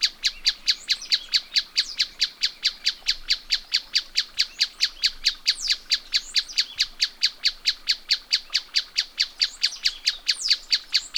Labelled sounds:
Mouse-colored Tapaculo (Scytalopus speluncae)
- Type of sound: song